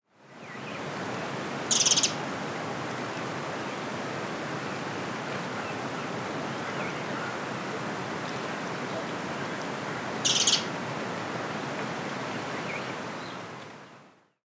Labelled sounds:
Eurasian Wren (Troglodytes troglodytes)
- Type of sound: call
- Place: Polangpati, Rasuwa, Bagmati Province, Nepal
- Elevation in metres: 3100
- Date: 2023-03-06 09:00